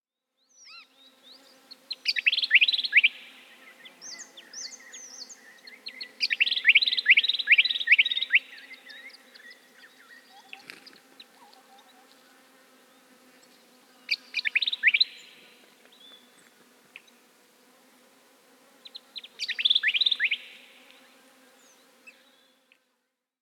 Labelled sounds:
Yellow-plumed Honeyeater (Ptilotula ornata)
- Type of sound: song
- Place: Gluepot, South Australia, Australia
- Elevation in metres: 70
- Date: 2016-09-01 08:30